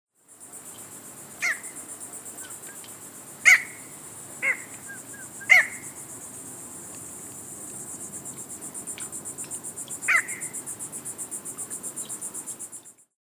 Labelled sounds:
Least Bittern (Ixobrychus exilis)
- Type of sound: flight call
- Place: Black Point Wildlife Drive, Merritt Island NWR, Florida, United States
- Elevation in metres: 0
- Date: 2016-07-08 13:01
- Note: calls in long flight over marsh and mangroves, hidden bird also responds with same call I've never heard this call before